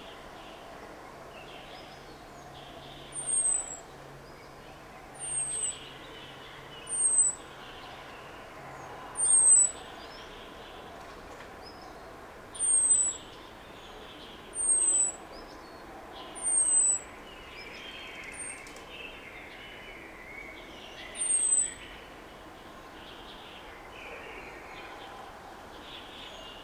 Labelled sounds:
Pale Thrush (Turdus pallidus)
- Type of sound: call, territorial call
- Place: Tianlin Community, Shanghai, China
- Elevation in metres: 10
- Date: 2024-03-09 16:20